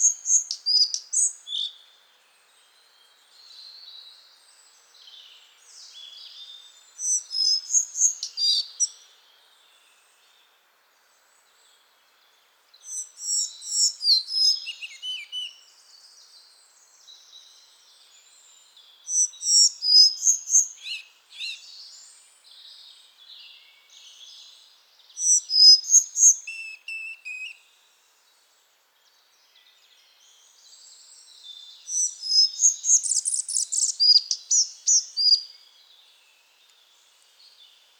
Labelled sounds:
Collared Flycatcher (Ficedula albicollis)
- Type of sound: song